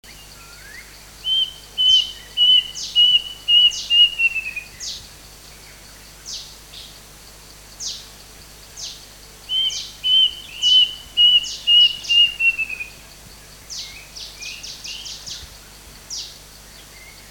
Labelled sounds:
Plaintive Cuckoo (Cacomantis merulinus)
- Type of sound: song
- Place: Khao Nor Chu Chi, Krabi, Thailand
- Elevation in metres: 70
- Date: 1988-04-27 08:15